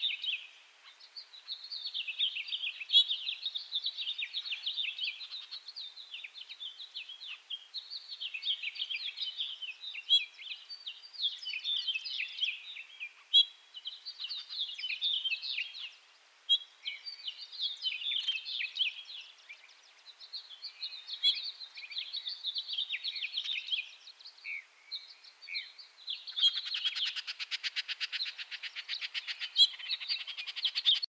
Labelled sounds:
Hooded Oriole (Icterus cucullatus)
- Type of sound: call